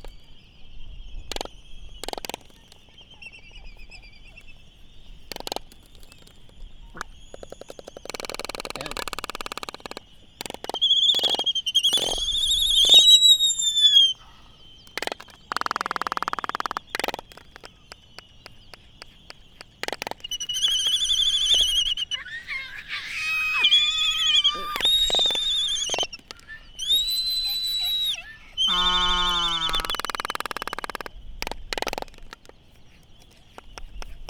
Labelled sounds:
Laysan Albatross (Phoebastria immutabilis)
- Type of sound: call